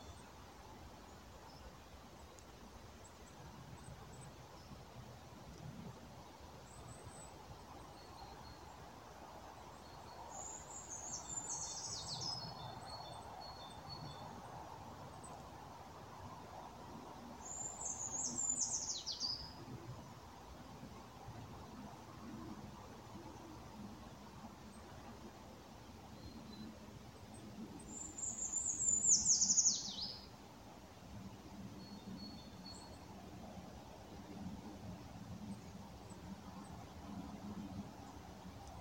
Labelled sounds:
Eurasian Treecreeper (Certhia familiaris)
- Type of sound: song